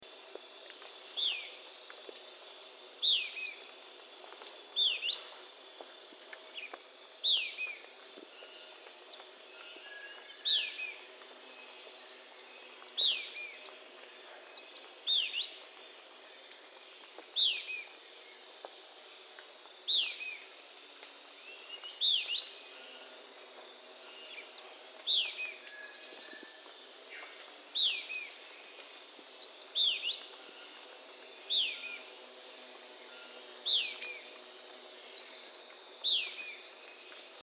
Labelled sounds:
Euler's Flycatcher (Lathrotriccus euleri)
- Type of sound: song
- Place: Plataforma, San Martin, Peru
- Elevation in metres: 1600
- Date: 2013-09-21 05:48